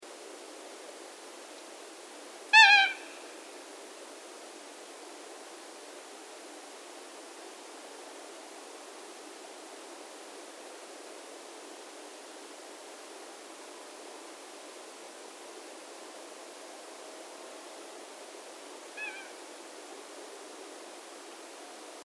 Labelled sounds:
Eurasian Coot (Fulica atra)
- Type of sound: call, flight call, nocturnal flight call
- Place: Mortel, Mook en Middelaar, Limburg, Netherlands
- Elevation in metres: 20
- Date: 2020-09-30 01:59